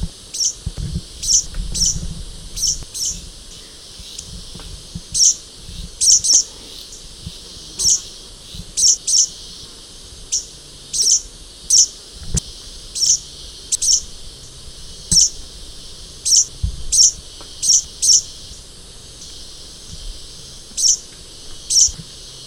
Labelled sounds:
Long-billed Hermit (Phaethornis longirostris)
- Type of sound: song